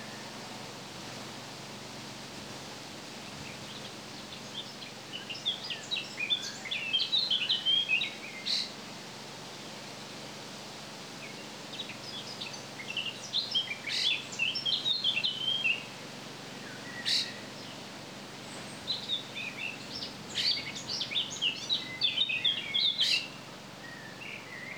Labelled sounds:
Eurasian Blackcap (Sylvia atricapilla)
- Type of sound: song